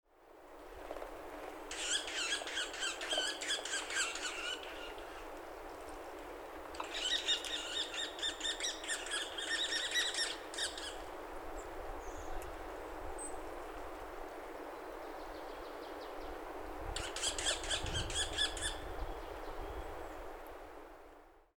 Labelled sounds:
Lesser Spotted Woodpecker (Dryobates minor)
- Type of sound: aggression call
- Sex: female
- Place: Gmina Iłowo-Osada (near Iłowo-Osada), działdowski, warmińsko-mazurskie, Poland
- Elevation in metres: 140
- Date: 2016-03-27 11:30
- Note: Two females and male